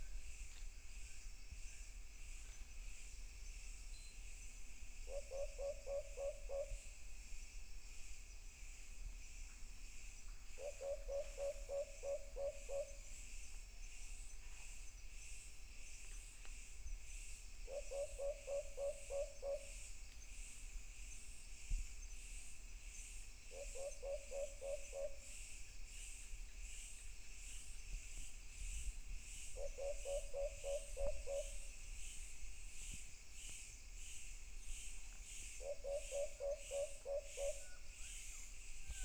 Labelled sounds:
Alor Boobook (Ninox plesseni)
- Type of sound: call